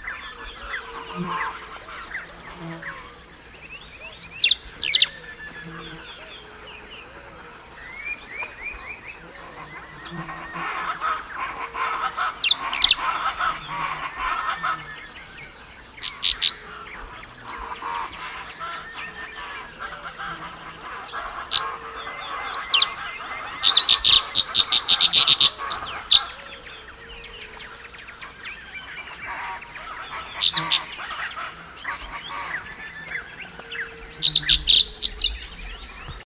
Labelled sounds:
Brown-chested Martin (Progne tapera)
- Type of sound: song